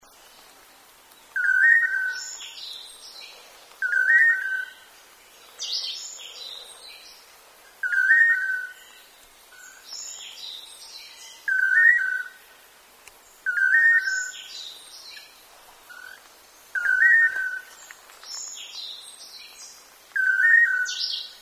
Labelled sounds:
Long-tailed Manakin (Chiroxiphia linearis)
- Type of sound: song
- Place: Los Tarrales, Guatemala
- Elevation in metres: 1200
- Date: 2011-04-19 08:00
- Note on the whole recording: Moist evergreen forest. From this song comes the local name of 'Toledo', an onomatopeia